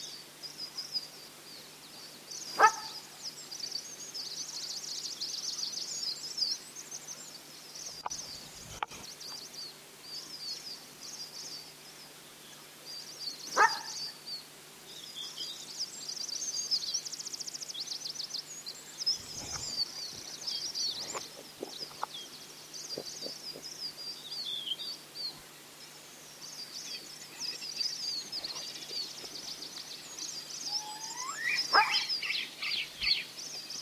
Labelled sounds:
White Eared Pheasant (Crossoptilon crossoptilon)
- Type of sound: call